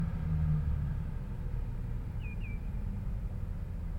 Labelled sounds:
Common Greenshank (Tringa nebularia)
- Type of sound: nocturnal flight call
- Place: Oldenburg, Niedersachsen, Germany
- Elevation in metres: 10
- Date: 2020-04-27 23:00